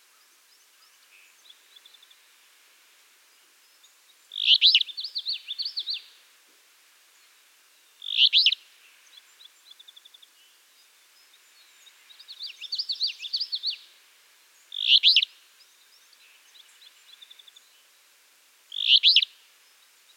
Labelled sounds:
Alder Flycatcher (Empidonax alnorum)
- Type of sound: song